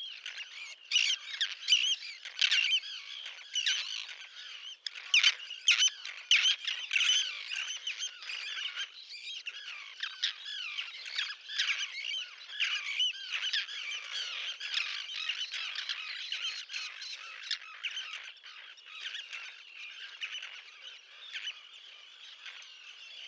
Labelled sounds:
Roseate Tern (Sterna dougallii)
- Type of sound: flight call